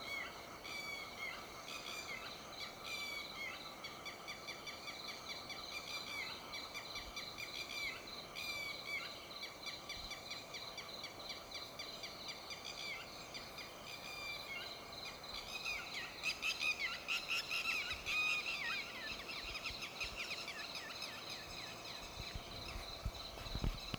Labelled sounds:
Red-wattled Lapwing (Vanellus indicus)
- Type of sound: alarm call